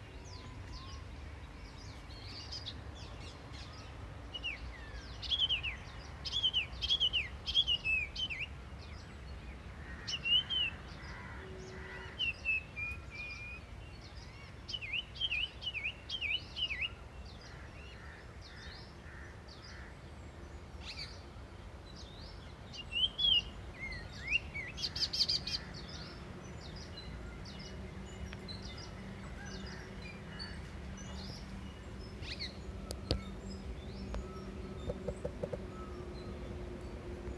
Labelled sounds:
Common Iora (Aegithina tiphia)
- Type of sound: call